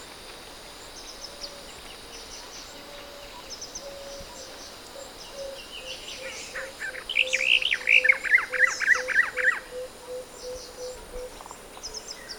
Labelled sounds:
Brown-crowned Tchagra (Tchagra australis)
- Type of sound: song